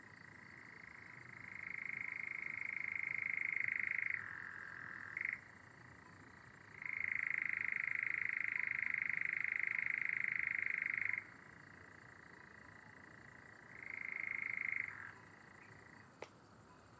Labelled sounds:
European Nightjar (Caprimulgus europaeus)
- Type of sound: song
- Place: Arrondissement de Saint-Jean-d'Angély (near Bords), Charente-Maritime, Nouvelle-Aquitaine, France
- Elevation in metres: 20
- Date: 2022-07-10 22:30